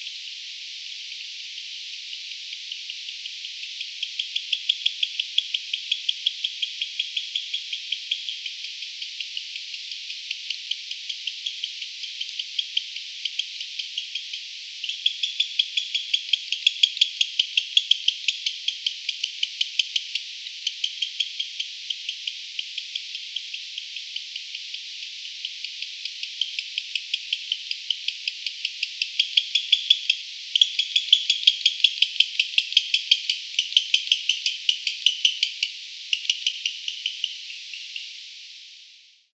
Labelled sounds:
American Barn Owl (Tyto furcata)
- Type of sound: call